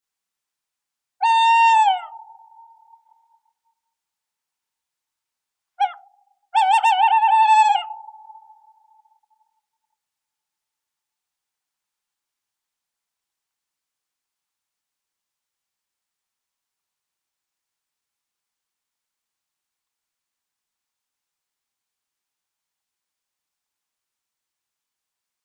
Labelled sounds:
Tawny Owl (Strix aluco)
- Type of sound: song
- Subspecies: aluco
- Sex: male
- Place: Białowieża Forest, Poland
- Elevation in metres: 150
- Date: 2018-01-06 17:00